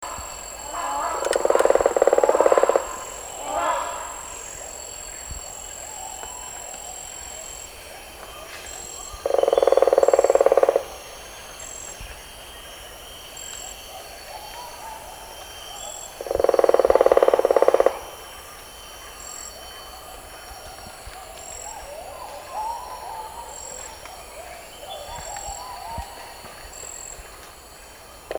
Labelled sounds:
Buff-necked Woodpecker (Meiglyptes tukki)
- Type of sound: Drumming
- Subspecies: tukki
- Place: Sungai Sedim Forest Park, Malaysia
- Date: 2011-08-02
- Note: Male. Rhinoceros Hornbills flew over calling, just after beginning recording